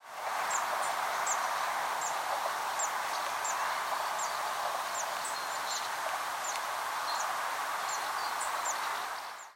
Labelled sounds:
Zitting Cisticola (Cisticola juncidis)
- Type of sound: song
- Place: Gemeinde Koblach (near Koblach), Feldkirch, Vorarlberg, Austria
- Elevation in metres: 420
- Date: 2022-08-21 08:00
- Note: Streuewiesen und einzelne Gehölze